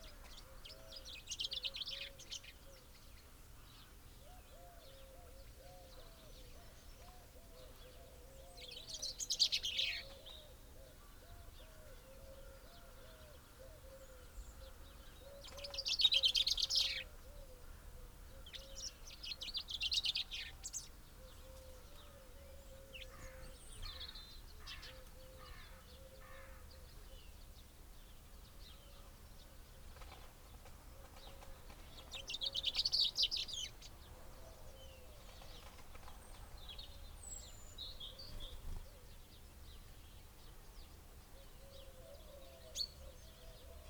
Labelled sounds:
Common Chaffinch (Fringilla coelebs)
- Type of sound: subsong